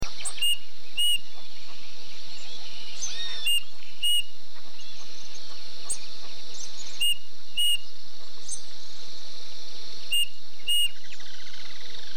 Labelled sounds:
Striped Cuckoo (Tapera naevia)
- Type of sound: song
- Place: Reserva Ecológica de Guapiaçu, RJ, Brazil
- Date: 2006-06-27 5:50